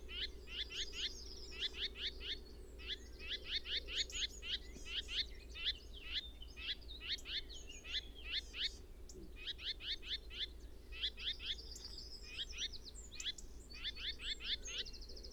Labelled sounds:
Common Whitethroat (Curruca communis)